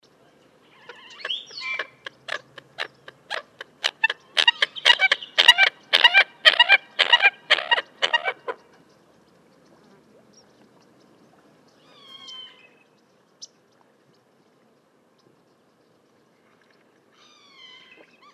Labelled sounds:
American Coot (Fulica americana)
- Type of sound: call
- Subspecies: americana
- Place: San Bernardino National Wildlife Refuge, Cochise County, Arizona, United States
- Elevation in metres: 1100
- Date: 2019-03-04 13:17